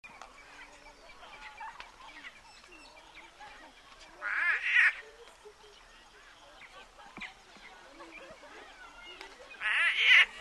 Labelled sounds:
Splendid Starling (Lamprotornis splendidus)
- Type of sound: song
- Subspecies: splendidus
- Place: northwest of Lk Mburo NP, Uganda
- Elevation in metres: 1340
- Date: 2015-09-11 16:38